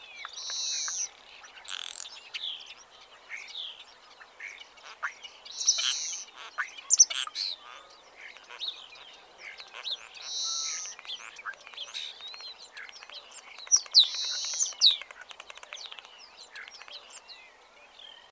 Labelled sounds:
Spotless Starling (Sturnus unicolor)
- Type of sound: song